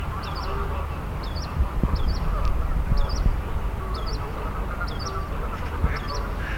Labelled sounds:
Hume's Leaf Warbler (Phylloscopus humei)
- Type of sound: call
- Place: Mayen-Koblenz (near Kaltenengers), Rheinland-Pfalz, Germany
- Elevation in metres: 10
- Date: 2022-01-02 09:30
- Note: bird called from various solitary coniferous and deciduous trees (spruce, pine, birch) on the edge of the village